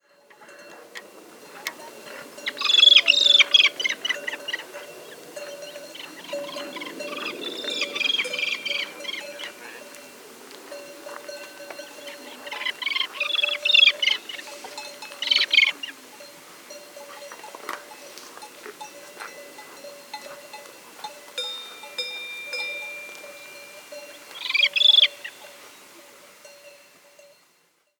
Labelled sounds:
Peregrine Falcon (Falco peregrinus)
- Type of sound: call, flight call
- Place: Monte Baldo, Verona, Veneto, Italy
- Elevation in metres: 2100
- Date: 2014-08-21 14:00
- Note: Interaction between 2 peregrines in flight